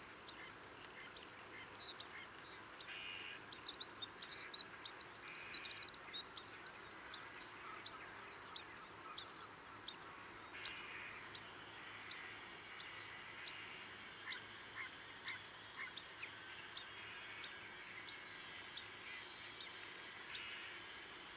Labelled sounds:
Zitting Cisticola (Cisticola juncidis)
- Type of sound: song